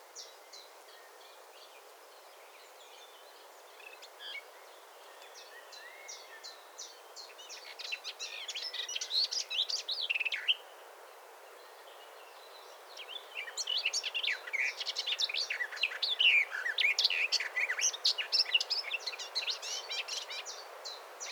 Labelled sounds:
Garden Warbler (Sylvia borin)
- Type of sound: song